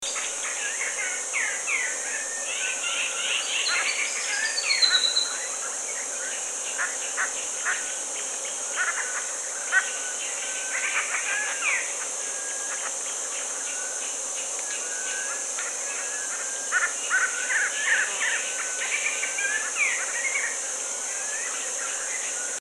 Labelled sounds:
Grey-olive Greenbul (Phyllastrephus cerviniventris)
- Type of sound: song
- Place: Mokwazi Forest, nr Chibaka, Nkhata Bay, Northern Region, Malawi
- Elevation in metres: 600
- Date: 2015-12-03 07:03